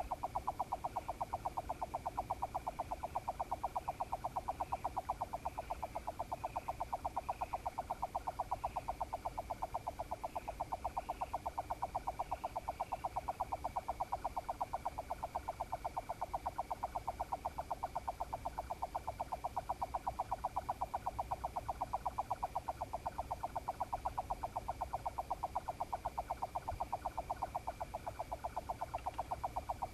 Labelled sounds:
Red-necked Nightjar (Caprimulgus ruficollis)